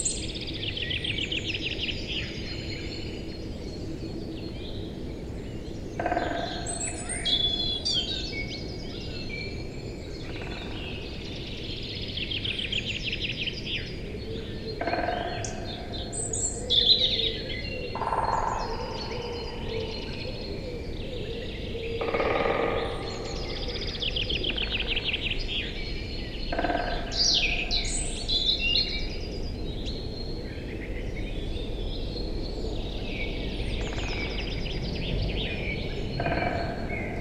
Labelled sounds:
Great Spotted Woodpecker (Dendrocopos major)
- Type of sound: drumming